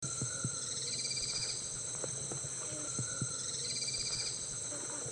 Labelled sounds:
Buff-rumped Woodpecker (Meiglyptes tristis)
- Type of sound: call
- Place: Gomantong Caves, Kinabatangan, Sabah, Malaysia
- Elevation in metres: 30
- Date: 2014-09-16 07:30